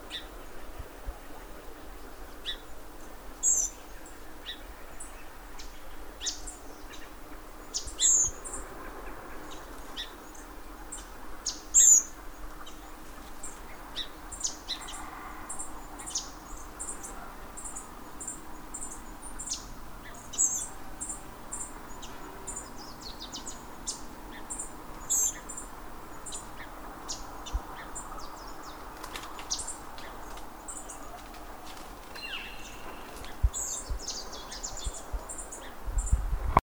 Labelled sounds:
Song Sparrow (Melospiza melodia)
- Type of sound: call